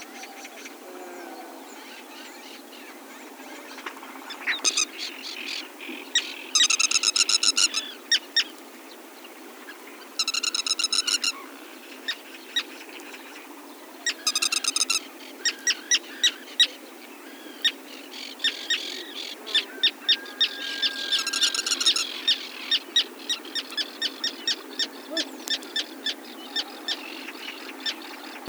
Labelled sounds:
Grey-headed Lapwing (Vanellus cinereus)